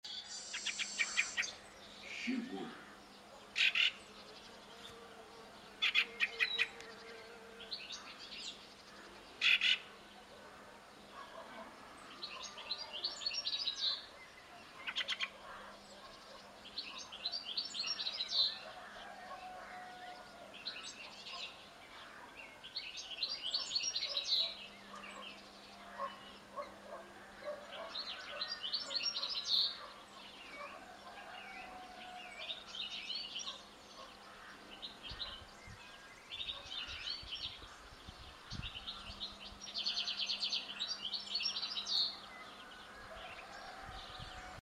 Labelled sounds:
Fieldfare (Turdus pilaris)
- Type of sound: song
- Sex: male
- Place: Toky, Pidvolochys'kyi district, Ternopil's'ka oblast, Ukraine
- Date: 2017-05-01 11:19